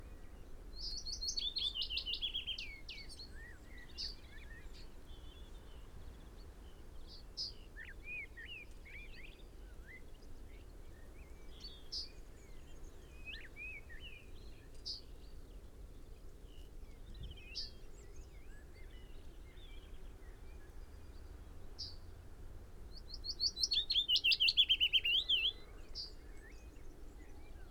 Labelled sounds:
Willow Warbler (Phylloscopus trochilus)
- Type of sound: call, song
- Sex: female, male
- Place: Ryedale District (near West Lutton), North Yorkshire, England, United Kingdom
- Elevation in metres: 100
- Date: 2015-05-12 06:57
- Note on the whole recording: Willow warbler song and calls ... not filtered ... parabolic ... recorded close to nest site